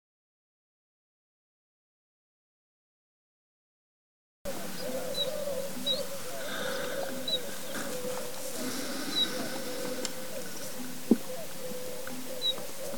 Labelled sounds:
Arabian Green Bee-eater (Merops cyanophrys)
- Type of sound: call
- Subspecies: muscatensis
- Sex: female, male
- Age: adult
- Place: Wadi Rabkut, Oman
- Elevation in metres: 500
- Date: 2022-03-10 07:30
- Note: Very quiet call notes between a pair perched on a bush